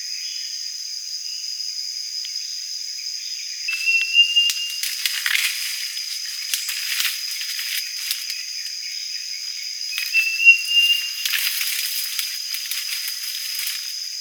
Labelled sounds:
Scaly-breasted Illadopsis (Illadopsis albipectus)
- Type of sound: song
- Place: Semuliki Forest NP, Uganda
- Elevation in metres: 700
- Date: 2018-08-03 07:30
- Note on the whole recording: Single individual in dense undergrowth in evergreen forest